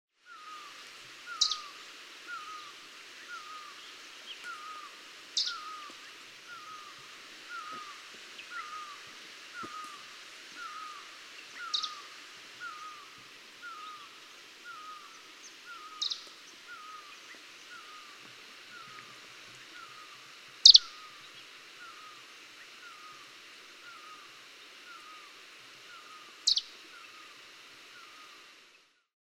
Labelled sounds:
White-tailed Nuthatch (Sitta himalayensis)
- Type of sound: call
- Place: Eagle Nest, Lama camp area, Arrunachal Pradesh, India
- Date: 2018-03-29 18:00